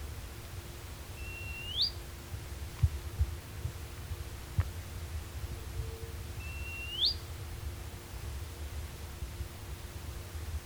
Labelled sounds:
Loja Tyrannulet (Zimmerius flavidifrons)
- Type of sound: call